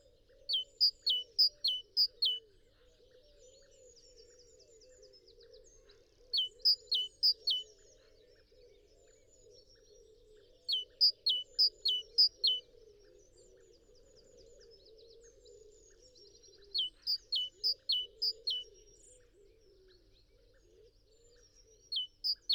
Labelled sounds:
Great Tit (Parus major)
- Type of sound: song